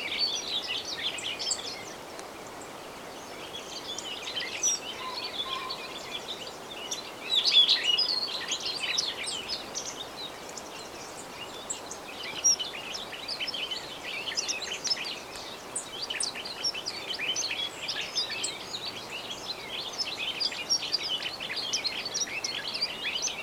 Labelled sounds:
Rustic Bunting (Emberiza rustica)
- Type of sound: song